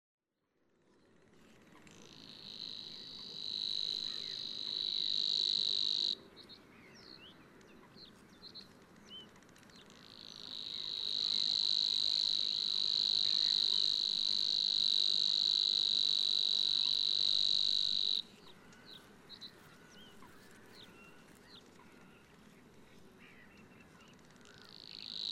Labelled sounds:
Savi's Warbler (Locustella luscinioides)
- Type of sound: song
- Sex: male
- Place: Dojlidy Ponds, Białystok, Podlaskie Voivodeship, Poland
- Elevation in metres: 140
- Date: 2017-05-03 10:00
- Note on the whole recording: habitat: shrubs in urban ponds